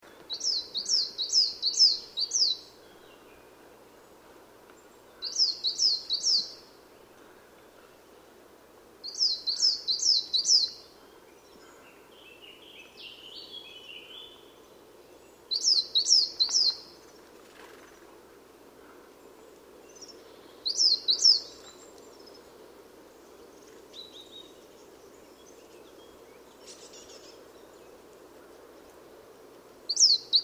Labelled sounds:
Coal Tit (Periparus ater)
- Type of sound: song
- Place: L'Anoia (near Els Prats de Rei), Barcelona, Catalunya, Spain
- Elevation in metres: 600
- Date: 2020-07-17 09:30